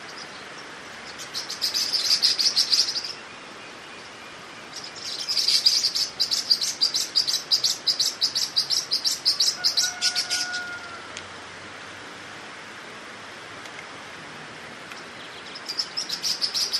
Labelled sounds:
Pacific Parrotlet (Forpus coelestis)
- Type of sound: song